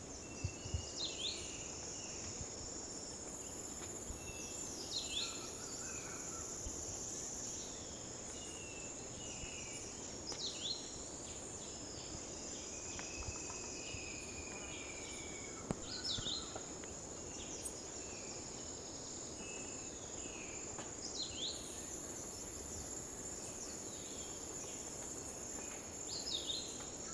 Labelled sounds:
Lesser Greenlet (Pachysylvia decurtata)
- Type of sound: song